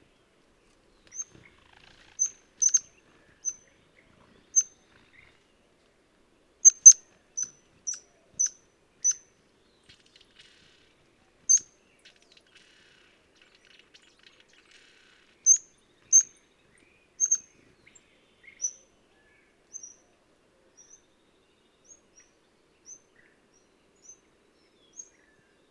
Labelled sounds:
Blue-throated Mountaingem (Lampornis clemenciae)